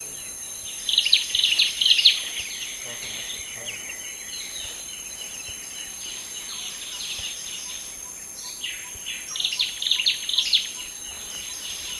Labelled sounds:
Mountain Masked Apalis (Apalis personata)
- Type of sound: song
- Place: Mubwindi trail, Ruhija, Bwindi Impenetrable Forest, Uganda
- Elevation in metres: 2200
- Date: 2013-02-17 09:00